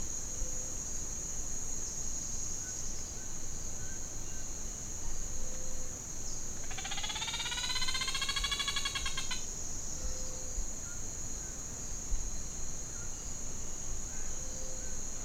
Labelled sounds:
Peruvian Recurvebill (Syndactyla ucayalae)
- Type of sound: song